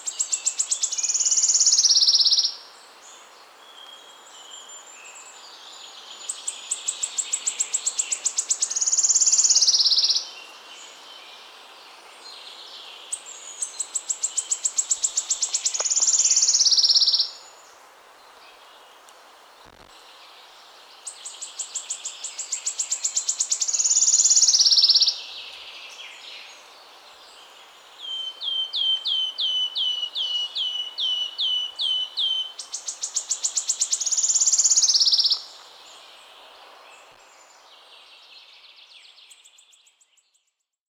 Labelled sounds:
Wood Warbler (Phylloscopus sibilatrix)
- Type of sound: song